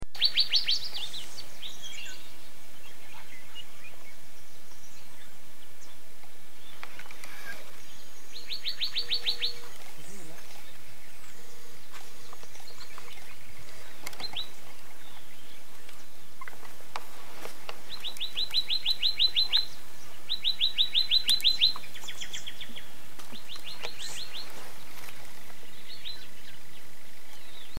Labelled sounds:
Black-naped Monarch (Hypothymis azurea)
- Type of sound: call
- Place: Aatekar Vasti, Pune, Maharashtra, India
- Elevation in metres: 700
- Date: 2014-05-17 09:30
- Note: not edited